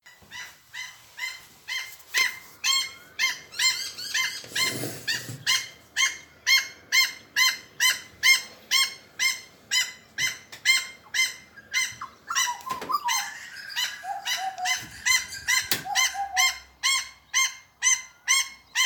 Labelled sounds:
Noisy Friarbird (Philemon corniculatus)
- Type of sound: alarm call
- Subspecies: corniculatus
- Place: Aspley, Brisbane City, Queensland, Australia
- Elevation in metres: 30
- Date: 2020-11-01 05:15